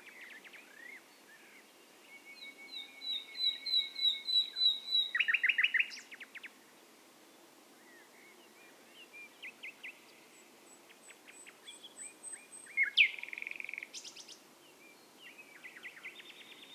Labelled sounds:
Common Nightingale (Luscinia megarhynchos)
- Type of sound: song